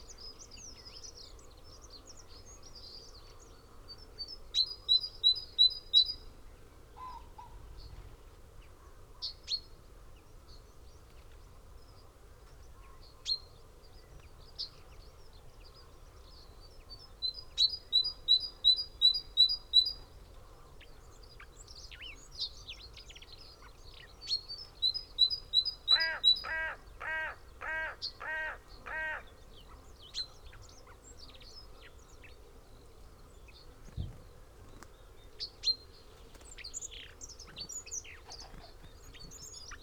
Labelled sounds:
Great Tit (Parus major)